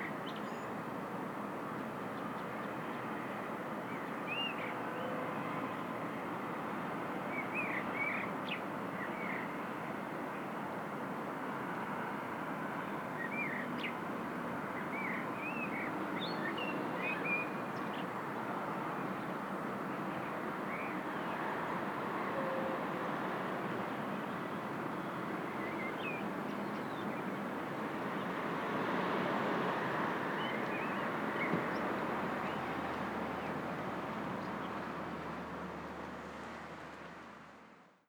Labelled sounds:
Common Blackbird (Turdus merula)